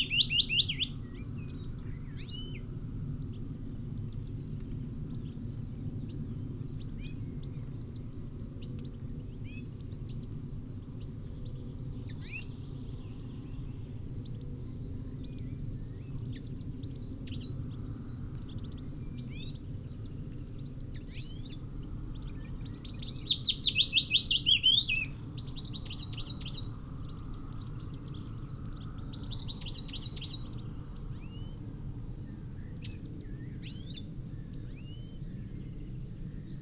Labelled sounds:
Willow Warbler (Phylloscopus trochilus)
- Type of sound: song